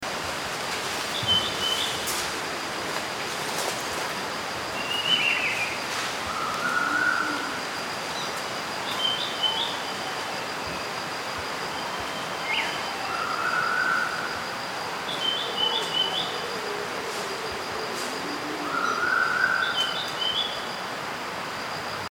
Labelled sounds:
Timor Blue Flycatcher (Cyornis hyacinthinus)
- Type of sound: song
- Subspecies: kuehni
- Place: Wetar, inland from Naumatong, Lesser Sunda Islands, Indonesia
- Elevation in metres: 25
- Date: 2013-10-22 11:07
- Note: In tall humid, almost primary, riverine forest. Singing from sub-canopy